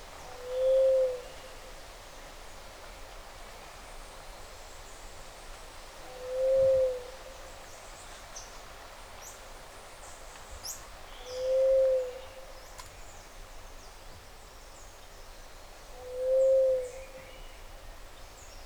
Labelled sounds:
Grey-fronted Dove (Leptotila rufaxilla)
- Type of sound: song